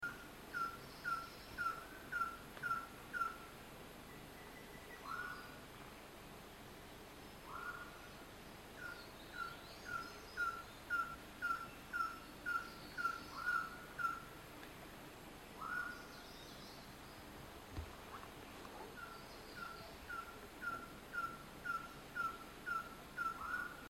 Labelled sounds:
Red-headed Trogon (Harpactes erythrocephalus)
- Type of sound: call
- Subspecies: annamensis
- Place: Bach Ma National Park, Vietnam
- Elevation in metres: 1000
- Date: 2016-01-15 08:00
- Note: A bird calling from forest next to a road